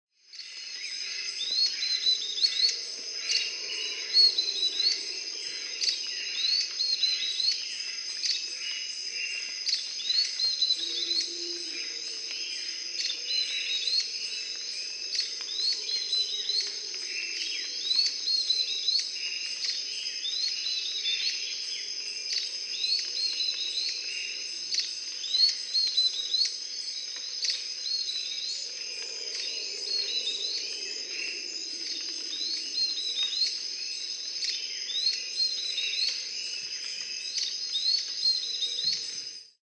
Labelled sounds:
Brown-capped Tyrannulet (Ornithion brunneicapillus)
- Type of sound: dawn song
- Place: Pipeline road, Panama
- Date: 2015-02-25 5:00